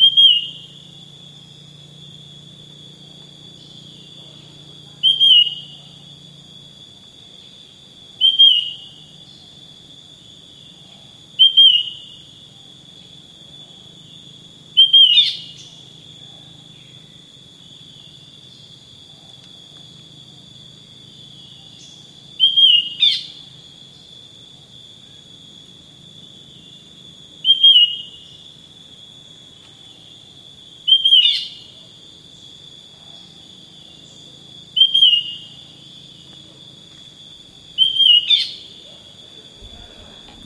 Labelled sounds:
Javan Black-capped Babbler (Pellorneum capistratum)